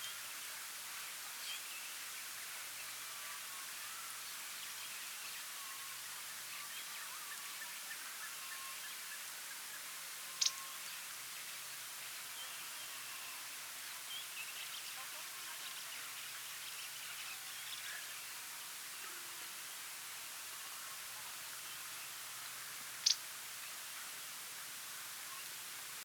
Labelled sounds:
Red-faced Crombec (Sylvietta whytii)
- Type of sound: song